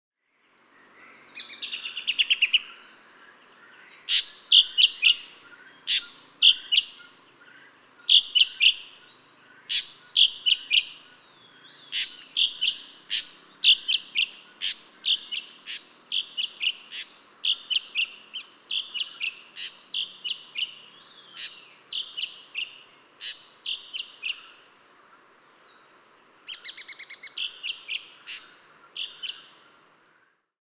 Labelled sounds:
Ashy Drongo (Dicrurus leucophaeus)
- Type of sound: song
- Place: Mount Kinabalu lower slopes, Sabah, Borneo, Malaysia
- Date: 2017-02-03 07:30